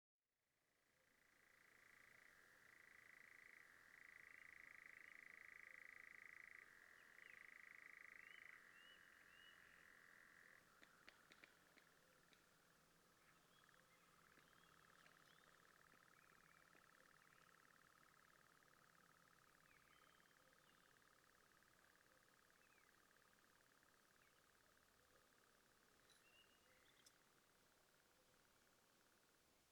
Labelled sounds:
European Nightjar (Caprimulgus europaeus)
- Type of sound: call, song
- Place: Yremossen, Hjo, Västergötland, Sweden
- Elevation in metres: 220
- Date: 2015-06-16 22:40